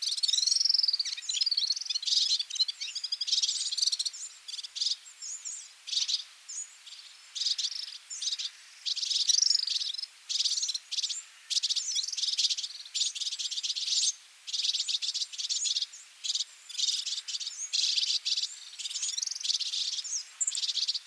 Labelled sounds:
Red-fronted Serin (Serinus pusillus)
- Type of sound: call